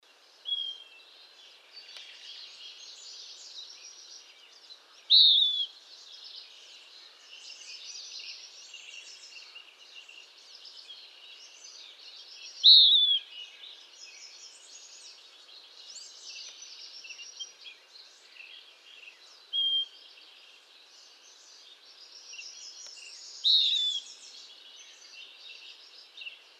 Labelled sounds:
Western Wood Pewee (Contopus sordidulus)
- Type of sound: call, song
- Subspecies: veliei
- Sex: male, uncertain
- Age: adult
- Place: Lower Penstemon CG, South Hills, Idaho, United States
- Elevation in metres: 2000
- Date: 2018-06-14 05:32
- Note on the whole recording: clear pee calls at start, clearer than typical, becoming more typically burry later; day songs; interaction calls (aggressive sort) after 1:25; interval altered at 0:40